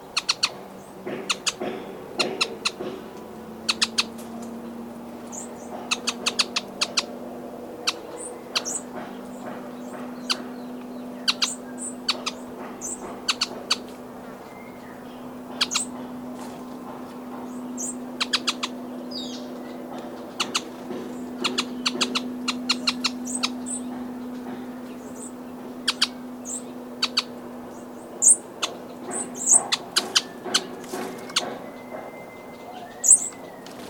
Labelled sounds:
Stripe-headed Sparrow (Peucaea ruficauda)
- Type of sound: call
- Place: Tepoztlán, Tepoztlán, Morelos, Mexico
- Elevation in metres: 1900
- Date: 2014-02-14 08:00